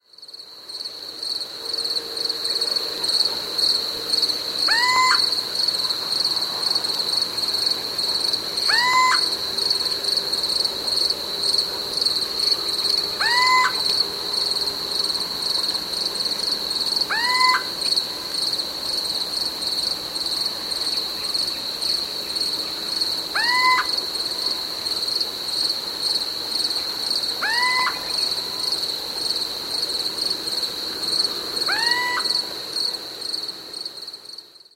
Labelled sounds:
Little Owl (Athene noctua)
- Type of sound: song
- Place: Moirans (Isere), France
- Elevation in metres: 185
- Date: 2000-05-20 21:00